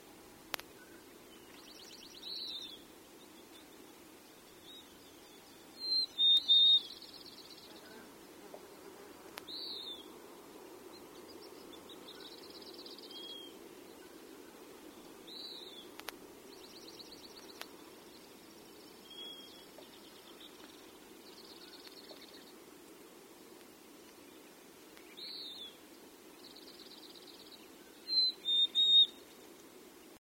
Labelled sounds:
Mountain Chickadee (Poecile gambeli)
- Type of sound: song